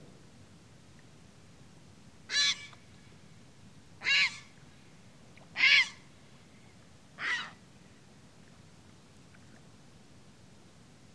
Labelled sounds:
Grey Heron (Ardea cinerea)
- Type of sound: nocturnal flight call
- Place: Ballyvoge, Cork, County Cork, Ireland
- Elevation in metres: 50
- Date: 2022-07-06 02:00